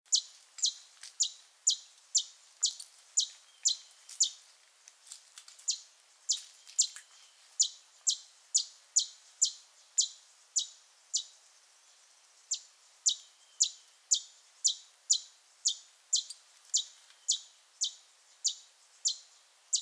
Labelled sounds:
Common Bush Tanager (Chlorospingus flavopectus)
- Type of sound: song
- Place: Miguelito Pipeline Rd., Cochabamba dept., Bolivia
- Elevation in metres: 1700
- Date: 2012-09-16 13:30